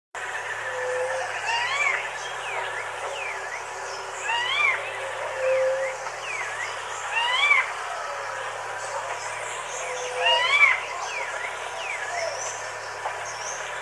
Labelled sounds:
Spectacled Thrush (Turdus nudigenis)
- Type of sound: call, song
- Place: near Arnos Vale, Tobago, Trinidad & Tobago
- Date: 2007-04-10 6:00
- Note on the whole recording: score for call. also: song. after 35 s